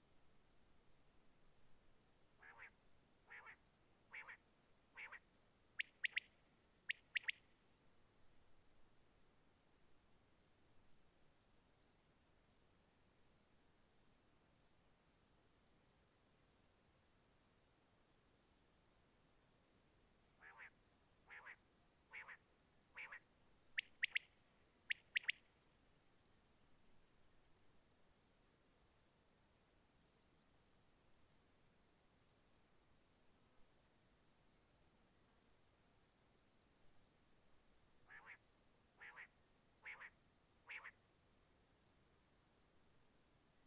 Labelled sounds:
Common Quail (Coturnix coturnix)
- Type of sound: call